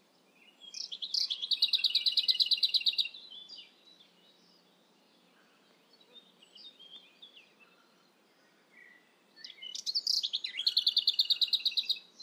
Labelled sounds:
Lesser Whitethroat (Curruca curruca)
- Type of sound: song